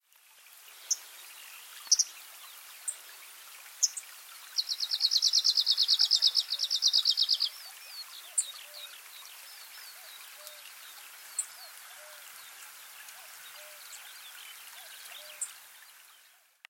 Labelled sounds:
Arctic Warbler (Phylloscopus borealis)
- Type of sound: call, song
- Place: Dodo-Ichyotuy, Dzhidinskiy rayon, Buryatiya Republits, Russian Federation
- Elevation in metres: 650
- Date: 2017-05-26 10:00